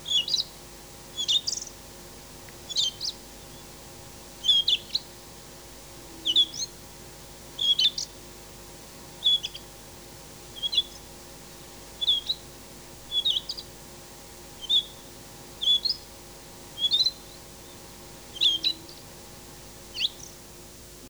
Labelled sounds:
Glossy-black Thrush (Turdus serranus)
- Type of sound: song